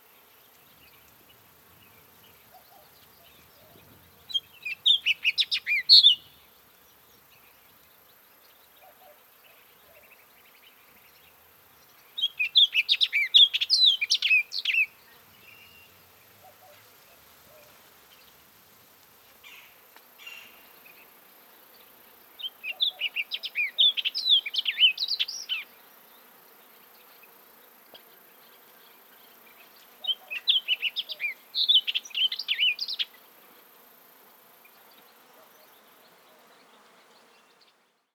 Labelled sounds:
Orchard Oriole (Icterus spurius)
- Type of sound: song